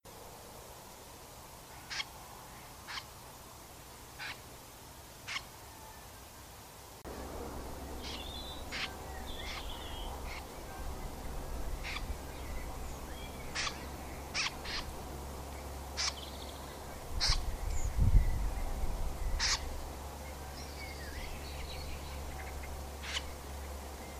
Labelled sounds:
Common Snipe (Gallinago gallinago)
- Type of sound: flight call
- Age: adult
- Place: Pléhédel, Côtes-d'Armor, Bretagne, France
- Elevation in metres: 90
- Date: 2023-03-06 06:30